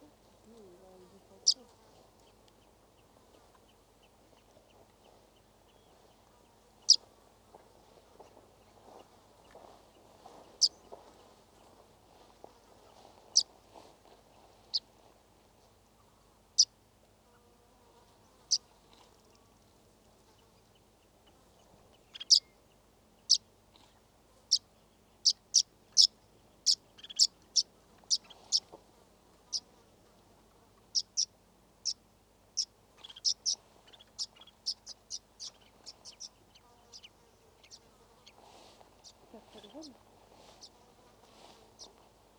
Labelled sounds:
Snow Bunting (Plectrophenax nivalis)